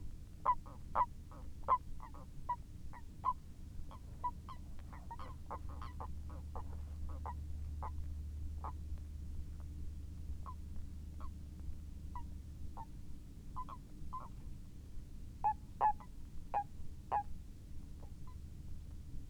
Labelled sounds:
Common Toad (Bufo bufo)
- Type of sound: advertisement call